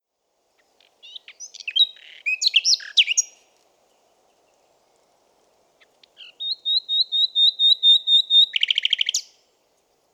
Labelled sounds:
Common Nightingale (Luscinia megarhynchos)
- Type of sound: song
- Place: Roquefort-des-Corbières, Aude, Occitanie, France
- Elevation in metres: 70
- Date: 2020-05-22 11:10